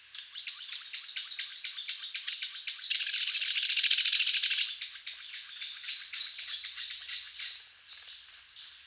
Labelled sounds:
Hairy Woodpecker (Leuconotopicus villosus)
- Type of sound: song
- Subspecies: jardinii
- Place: San Pablo Río Hondo, San Mateo Río Hondo, Oaxaca, Mexico
- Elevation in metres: 2700
- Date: 2021-10-03 09:30